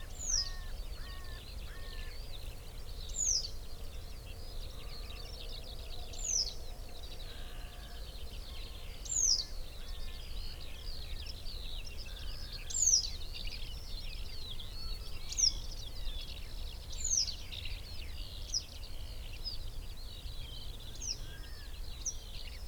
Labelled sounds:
Western Yellow Wagtail (Motacilla flava)